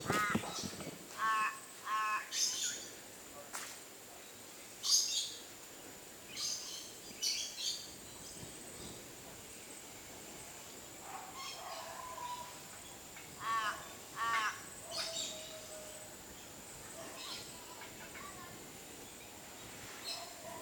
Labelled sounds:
Torresian Crow (Corvus orru)
- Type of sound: call
- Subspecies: orru
- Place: Arborek Island, Raja Ampat, Indonesia
- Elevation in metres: 0
- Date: 2022-04-12 17:00
- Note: Normalized to -3db, high pass flter at 500hz 12db